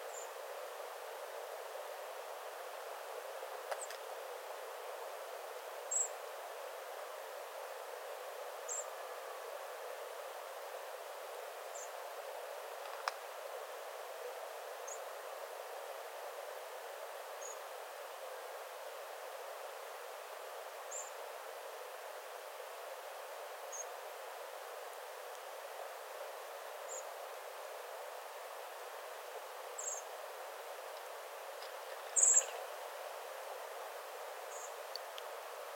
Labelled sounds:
Common Blackbird (Turdus merula)